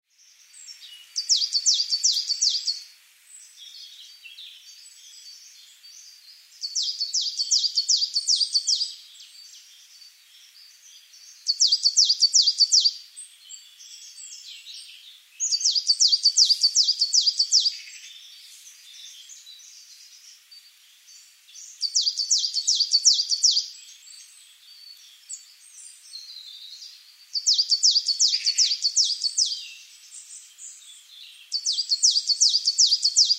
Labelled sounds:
Coal Tit (Periparus ater)
- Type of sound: song
- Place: Klein Hoefijzer, Wassenaar, ZH, Netherlands
- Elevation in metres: 3
- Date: 2011-03-08 11:45
- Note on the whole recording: In large wooded garden with Pines. Recording distance c. 8m. [52.114, 4.353]